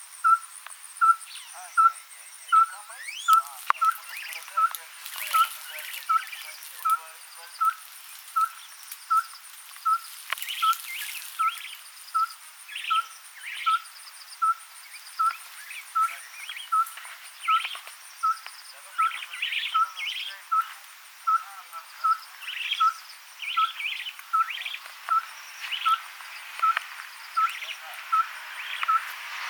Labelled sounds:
Yellow-fronted Tinkerbird (Pogoniulus chrysoconus)
- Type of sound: call